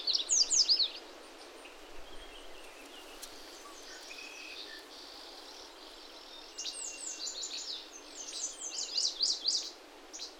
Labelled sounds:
American Yellow Warbler (Setophaga aestiva)